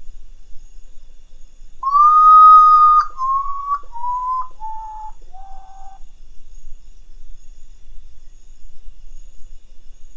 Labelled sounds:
Common Potoo (Nyctibius griseus)
- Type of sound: song